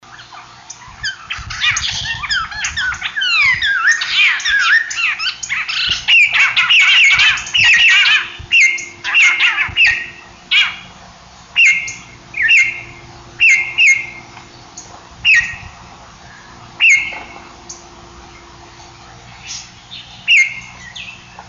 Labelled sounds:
White-edged Oriole (Icterus graceannae)
- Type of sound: call, song
- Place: Quebrada Negrahuasi, Laquipampa, Peru
- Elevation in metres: 600
- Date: 2007-12-19 09:00